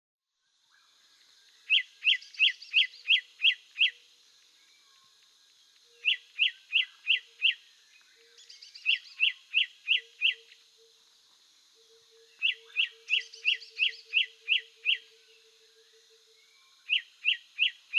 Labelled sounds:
Long-billed Forest Warbler (Artisornis moreaui)
- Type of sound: song
- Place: East Usambara forest and tea plantation area, Tanga, Tanzania
- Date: 2019-11-04 06:30
- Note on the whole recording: Duet. Second bird utters descending series in the background